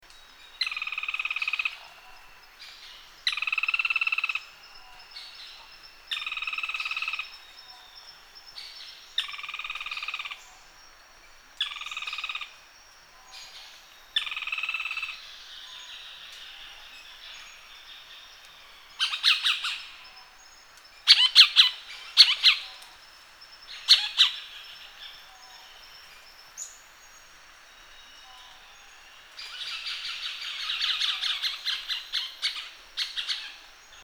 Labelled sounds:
Olive-backed Foliage-gleaner (Automolus infuscatus)
- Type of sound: call, song
- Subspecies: infuscatus
- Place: Explorer's Inn, Tambopata, Peru
- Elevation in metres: 150
- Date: 2011-04-10 07:00
- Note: natural vocalization; song from one of a pair of aggressively interacting birds, then calls from both members of the pair